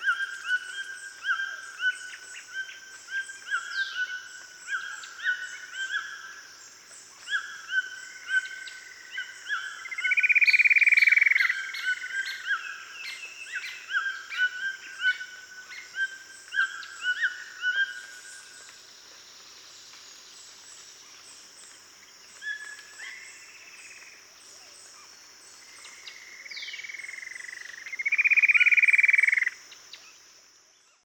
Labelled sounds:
Spot-backed Antwren (Herpsilochmus dorsimaculatus)